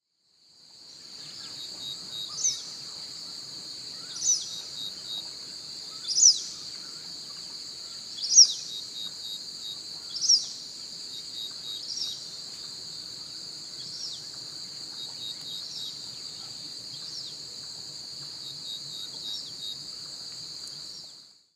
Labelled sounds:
Plumed Whistling Duck (Dendrocygna eytoni)
- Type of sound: flight call
- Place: Twelve Mile Lagoon, Lakefield National Park, Queensland, Australia
- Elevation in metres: 50
- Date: 2018-09-04 04:30
- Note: Individual in flight